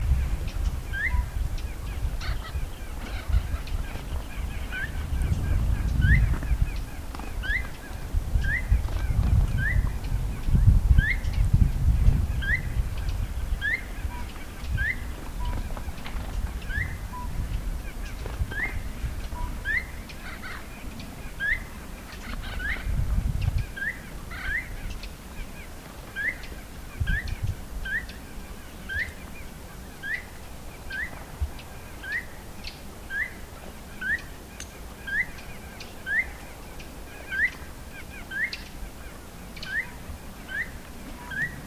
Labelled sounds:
Phainopepla (Phainopepla nitens)
- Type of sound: call
- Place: Sunset Peak lower saddle, Los Angeles County, California, United States
- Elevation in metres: 1600
- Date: 2017-01-16 11:48